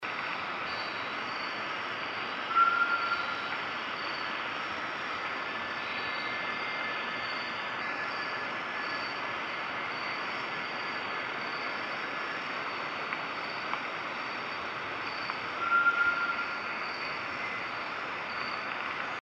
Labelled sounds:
Solitary Tinamou (Tinamus solitarius)
- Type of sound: song
- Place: Estação Ecológica de Murici, Murici, Alagoas, Brazil
- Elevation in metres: 600
- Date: 2017-11-02 17:40
- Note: DCB 741-6, after imitation